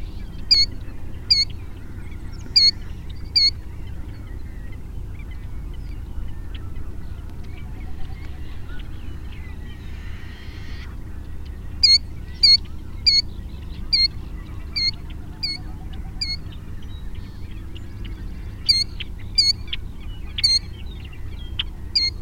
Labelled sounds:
Killdeer (Charadrius vociferus)
- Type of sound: call